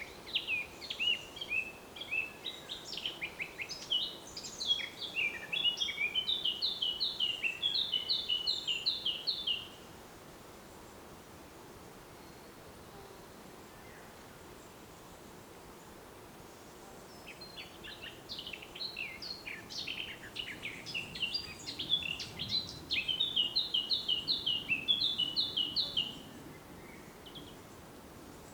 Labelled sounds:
Eurasian Blackcap (Sylvia atricapilla)
- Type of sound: song